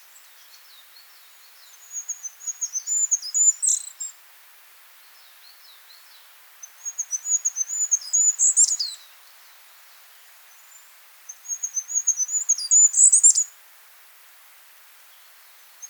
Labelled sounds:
Goldcrest (Regulus regulus)
- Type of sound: song
- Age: adult
- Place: Teufelsküche, Landsberg (near Landsberg am Lech), Upper Bavaria, Bavaria, Germany
- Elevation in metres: 650
- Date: 2022-02-10 10:40
- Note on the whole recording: Weather windy but sunny, the Goldcrests sing in the big spruces. This one sings a long while. Recording shorted